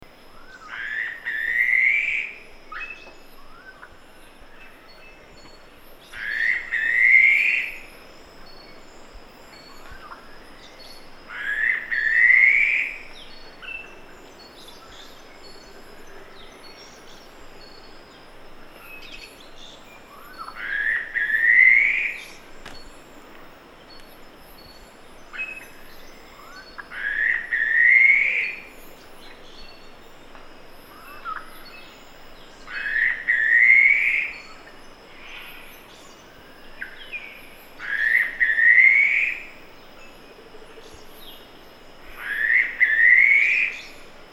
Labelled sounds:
Black-faced Pitta (Pitta anerythra)
- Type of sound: song
- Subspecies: anerythra
- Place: Isabel Island - 500m sw of Tiratonga village, Solomon Islands
- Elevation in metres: 500
- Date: 2015-09-22 06:51